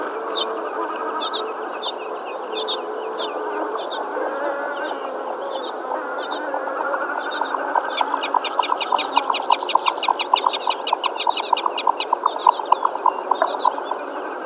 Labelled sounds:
Jack Snipe (Lymnocryptes minimus)
- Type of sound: song
- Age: adult
- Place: Kautokeino kommune, Finnmark, Norway
- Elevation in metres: 320
- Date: 2021-07-03 04:30